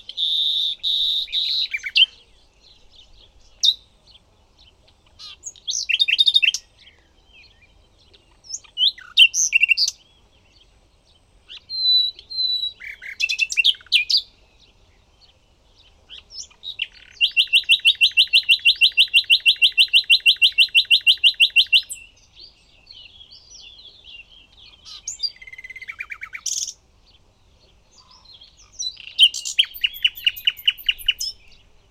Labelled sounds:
Common Nightingale (Luscinia megarhynchos)
- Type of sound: song